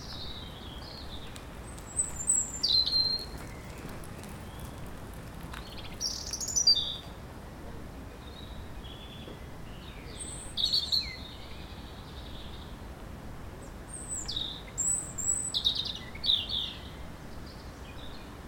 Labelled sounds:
European Robin (Erithacus rubecula)
- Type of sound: song